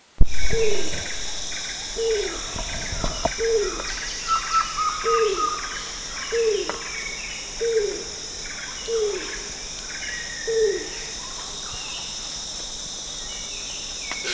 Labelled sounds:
Bornean Ground Cuckoo (Carpococcyx radiceus)
- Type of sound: call, song
- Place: Borneo Rainforest Lodge, Danum Valley, Sabah, Borneo, Malaysia
- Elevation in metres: 150
- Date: 2010-07-22 09:15
- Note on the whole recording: Responding to imitation of song